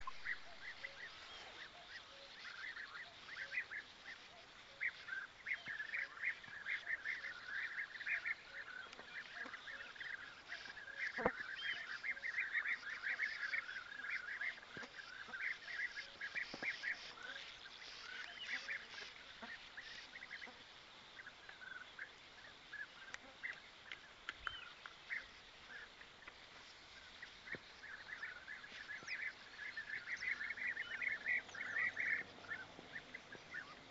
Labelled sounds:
European Bee-eater (Merops apiaster)
- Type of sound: flight call
- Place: Russian Federation Alatyrsky District, Chuvashia, Russian Federation
- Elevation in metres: 80
- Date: 2013-06-08 11:00